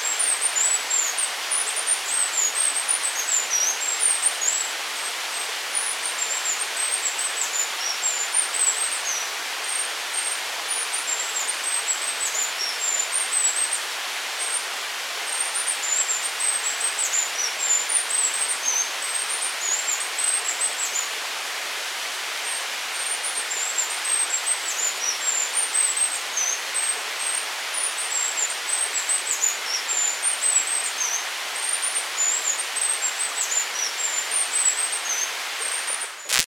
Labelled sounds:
Olive Finch (Arremon castaneiceps)
- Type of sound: song